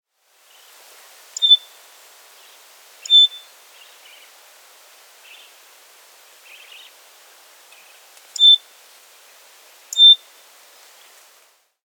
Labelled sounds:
Black Honeyeater (Sugomel niger)
- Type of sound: song
- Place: Sturt NP, Olive Downs area, New South Wales, Australia
- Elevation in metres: 190
- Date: 2020-08-25 07:00